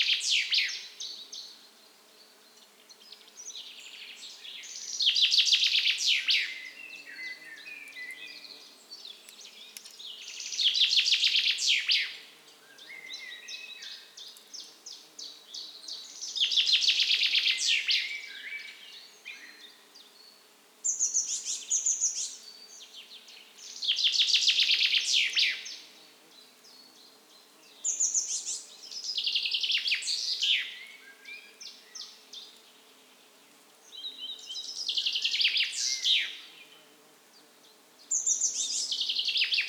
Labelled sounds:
Common Chaffinch (Fringilla coelebs)
- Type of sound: song